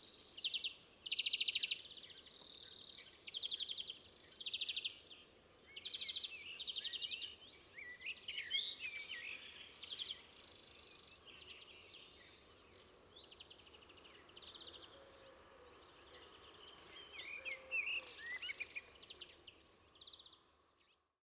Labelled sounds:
European Greenfinch (Chloris chloris)